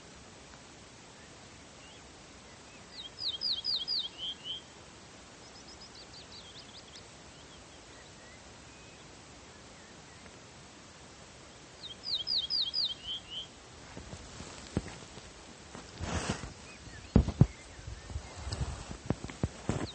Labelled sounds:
Ortolan Bunting (Emberiza hortulana)
- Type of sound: song